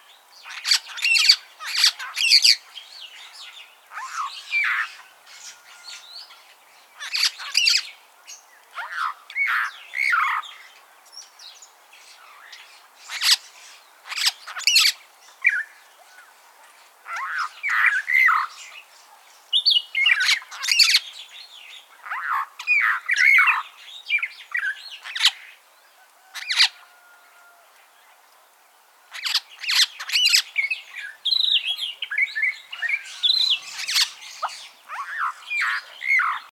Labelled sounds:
Rüppell's Starling (Lamprotornis purpuroptera)
- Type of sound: song